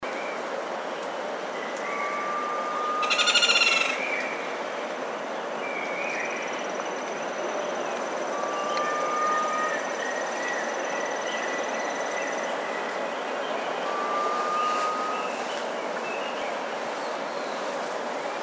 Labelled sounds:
Rufous Woodpecker (Micropternus brachyurus)
- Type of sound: song
- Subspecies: fokiensis
- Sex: male
- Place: Fuzhou Forest Park, Fuzhou, Fujian Province, China
- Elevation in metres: 70
- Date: 2014-05-10 09:10
- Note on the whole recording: near a nest